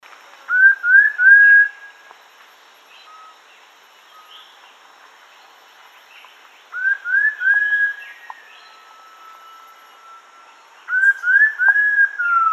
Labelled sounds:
Black-throated Wren-Babbler (Turdinus atrigularis)
- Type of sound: song
- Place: Danum Valley Field Centre, Danum Valley, Sabah, Borneo, Malaysia
- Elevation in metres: 160
- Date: 2019-03-18 09:11